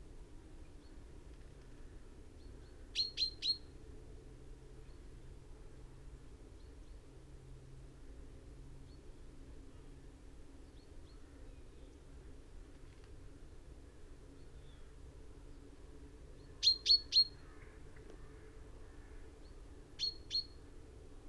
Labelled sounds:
Common Chaffinch (Fringilla coelebs)